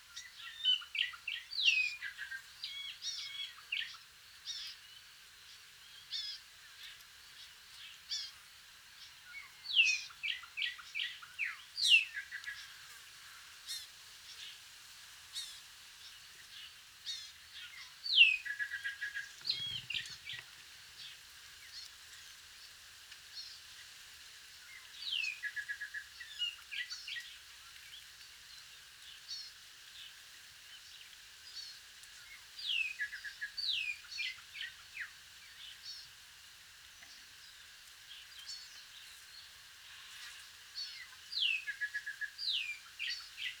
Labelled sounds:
Blue Mockingbird (Melanotis caerulescens)
- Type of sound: song
- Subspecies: caerulescens
- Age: adult
- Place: Monte Alban, Oaxaca, Mexico
- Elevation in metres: 1900
- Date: 2022-07-15 11:41